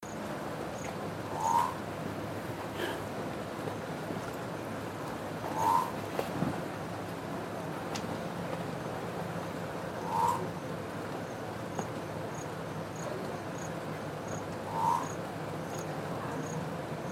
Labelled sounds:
Tropical Boubou (Laniarius major)
- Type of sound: call
- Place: Sesheke, Zambezi Region, Namibia
- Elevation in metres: 950
- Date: 2016-12-12 15:30